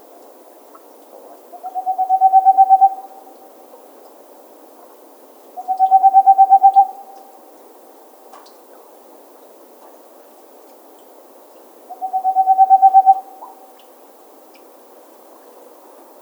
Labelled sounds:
Boreal Owl (Aegolius funereus)
- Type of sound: song